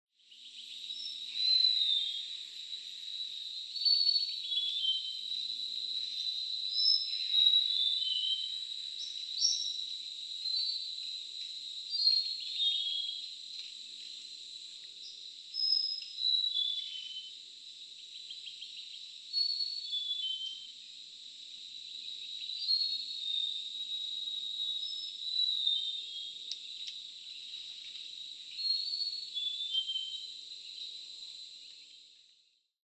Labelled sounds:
Malaysian Blue Flycatcher (Cyornis turcosus)
- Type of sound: song
- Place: Lower Kinabatangan River, Sabah, Borneo, Malaysia
- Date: 2017-02-13 10:00